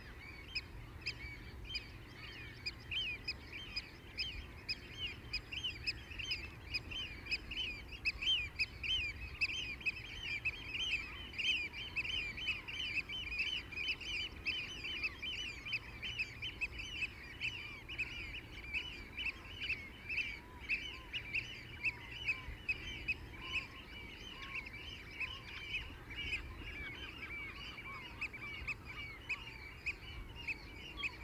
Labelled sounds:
Eurasian Oystercatcher (Haematopus ostralegus)
- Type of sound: call